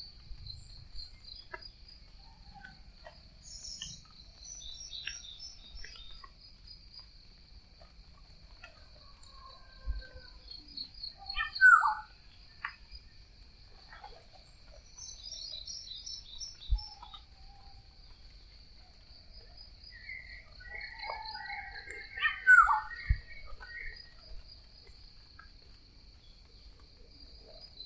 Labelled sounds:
Black-hooded Oriole (Oriolus xanthornus)
- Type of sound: call